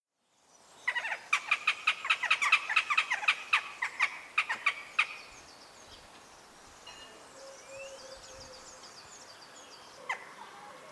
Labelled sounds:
Western Jackdaw (Coloeus monedula)
- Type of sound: call
- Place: Castel di Lama Piattoni, AP, Italy
- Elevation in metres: 190
- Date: 2017-03-19 12:30
- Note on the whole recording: Two birds attempting at the nest on a pine tree, right on the main Street